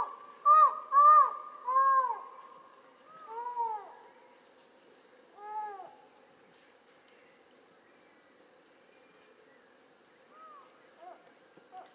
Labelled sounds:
Collared Forest Falcon (Micrastur semitorquatus)
- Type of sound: call